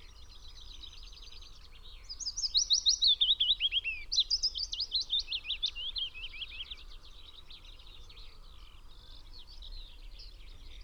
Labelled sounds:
Willow Warbler (Phylloscopus trochilus)
- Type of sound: song